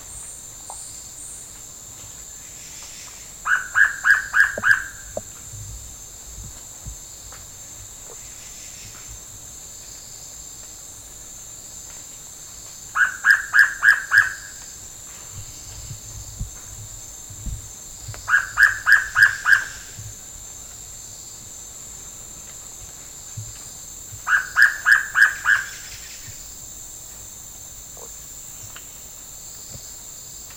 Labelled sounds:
Azure-breasted Pitta (Pitta steerii)
- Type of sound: call